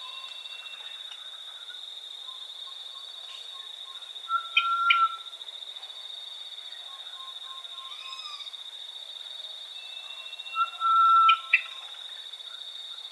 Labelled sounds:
Brown Illadopsis (Illadopsis fulvescens)